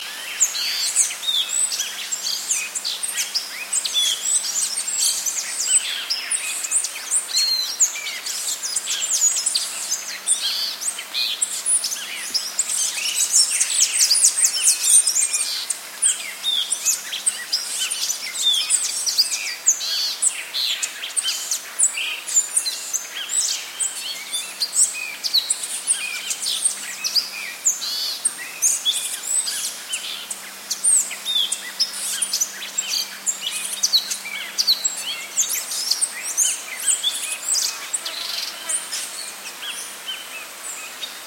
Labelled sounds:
Violaceous Euphonia (Euphonia violacea)
- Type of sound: song
- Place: Matoury, La Levée, French Guiana
- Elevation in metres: 10
- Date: 2018-11-16 09:00